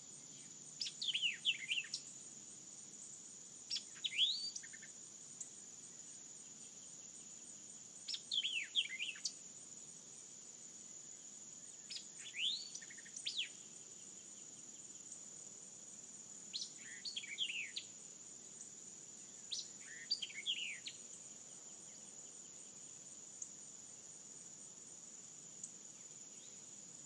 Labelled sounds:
White-eyed Vireo (Vireo griseus)